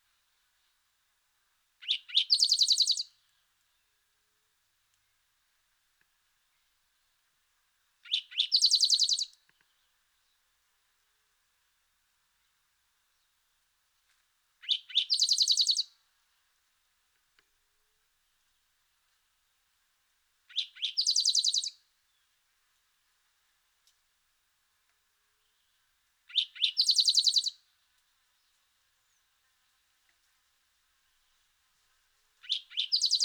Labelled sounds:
Spotted Towhee (Pipilo maculatus)
- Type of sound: song